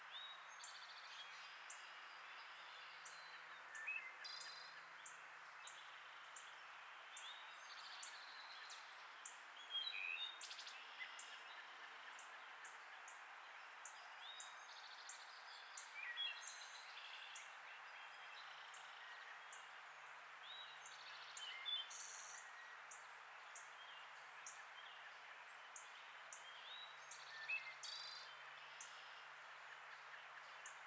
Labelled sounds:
Wood Thrush (Hylocichla mustelina)
- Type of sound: song
- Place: Pittsburgh, Allegheny County, Pennsylvania, United States
- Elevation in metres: 240
- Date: 2020-05-01 8:00